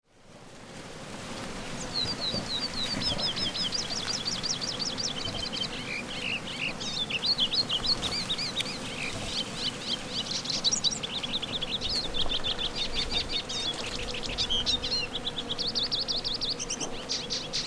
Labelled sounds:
Black-headed Siskin (Spinus notatus)
- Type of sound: song
- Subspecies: forreri
- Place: Paraiso Azul, Guatemala
- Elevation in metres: 2000
- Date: 2010-11-25 10:00
- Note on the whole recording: Small flock of about 6. Scrub along clearing at hacienda. Filtered below 400 Hz